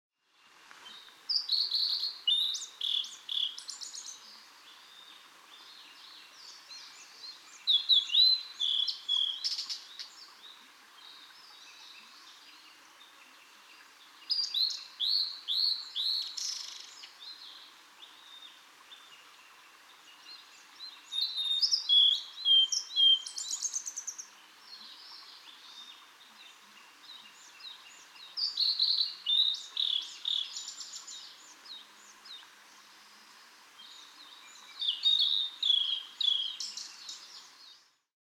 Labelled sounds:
Blue-and-white Flycatcher (Cyanoptila cyanomelana)
- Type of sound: song
- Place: Karuizawa forest, Nagano Prefecture, Japan
- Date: 2015-05-18 8:00